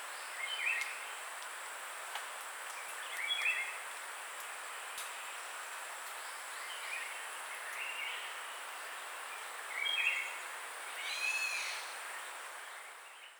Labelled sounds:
Maroon Oriole (Oriolus traillii)
- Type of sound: call